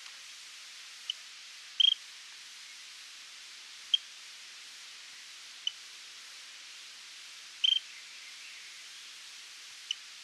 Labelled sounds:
Hangnest Tody-Tyrant (Hemitriccus nidipendulus)